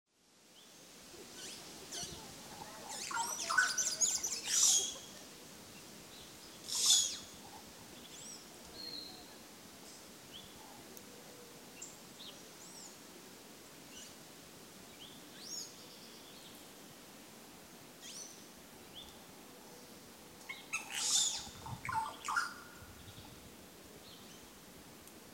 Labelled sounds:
Yellow-rumped Cacique (Cacicus cela)
- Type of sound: call, song
- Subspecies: flavicrissus
- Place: Reserva Natural La Ceiba (Zapotillo - Loja) Cabeza de Toro, Ecuador
- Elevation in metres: 460
- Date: 2014-02-14 09:00